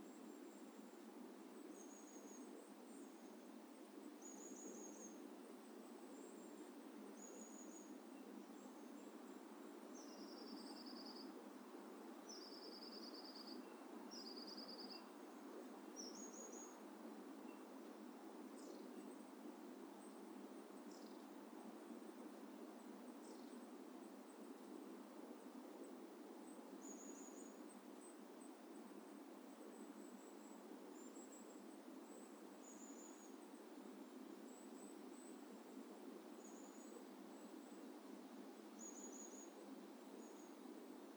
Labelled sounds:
Long-tailed Tit (Aegithalos caudatus)